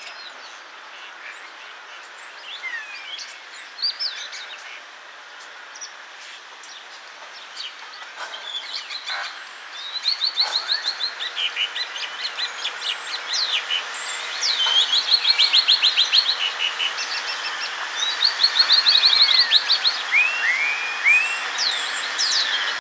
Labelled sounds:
Spotless Starling (Sturnus unicolor)
- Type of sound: song